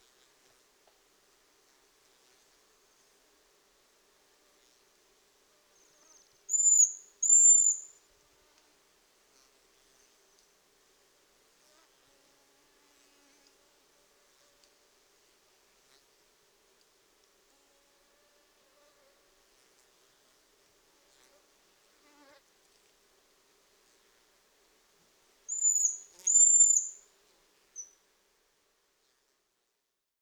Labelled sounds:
Eurasian Pygmy Owl (Glaucidium passerinum)